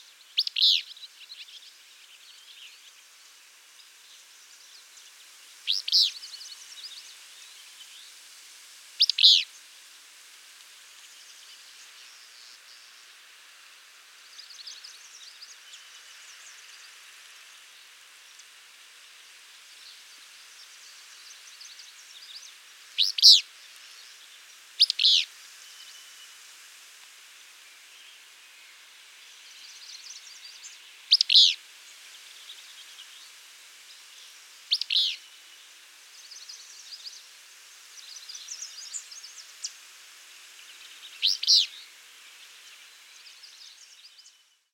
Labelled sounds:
Willow Flycatcher (Empidonax traillii)
- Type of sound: song